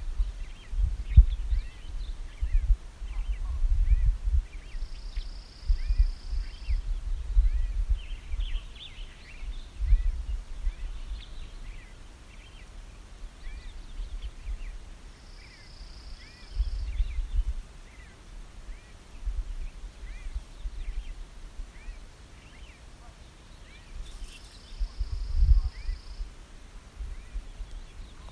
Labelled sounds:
Cassin's Finch (Haemorhous cassinii)
- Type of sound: song